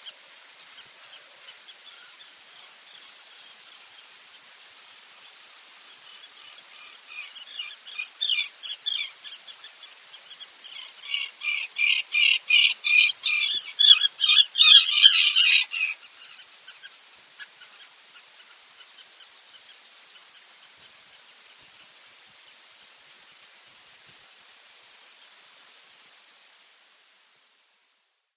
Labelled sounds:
Common Tern (Sterna hirundo)
- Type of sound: flight call